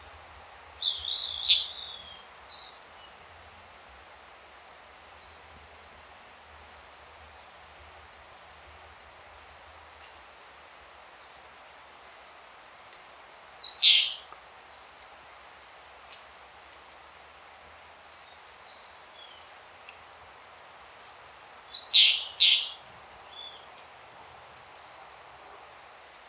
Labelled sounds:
Red-headed Manakin (Ceratopipra rubrocapilla)
- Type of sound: call, song
- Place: Figueira Branca, Casimiro de Abreu, Rio de Janeiro, Brazil
- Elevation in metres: 80
- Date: 2023-06-11 11:20